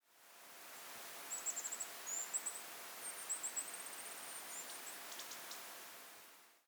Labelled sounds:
Coal Tit (Periparus ater)
- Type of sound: call
- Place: Gemeinde Bürserberg (near Bürserberg), Bludenz District, Vorarlberg, Austria
- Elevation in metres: 1400
- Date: 2022-11-07 10:45
- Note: subalpine coniferous forest / pasture ("Alpgebiet")